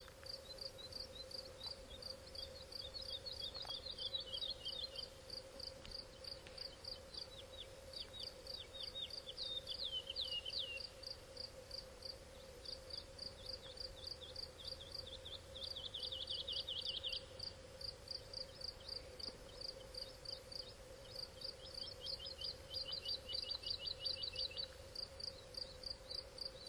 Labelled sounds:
Woodlark (Lullula arborea)
- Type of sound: song
- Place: Gmina Milicz (near Sułów), Milicz County, Lower Silesian Voivodeship, Poland
- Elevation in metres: 100
- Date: 2014-06-08 23:54